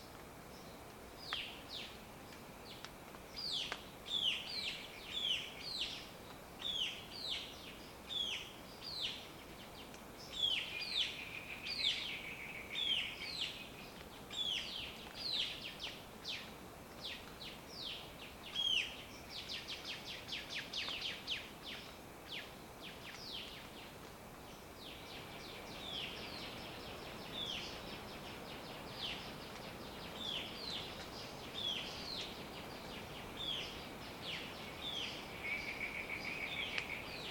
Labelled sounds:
White-capped Tanager (Sericossypha albocristata)